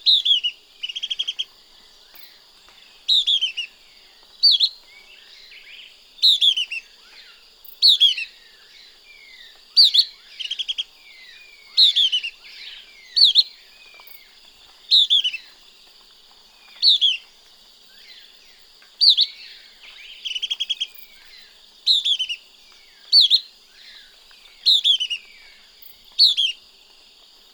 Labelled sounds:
Grey-breasted Flycatcher (Lathrotriccus griseipectus)
- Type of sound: dawn song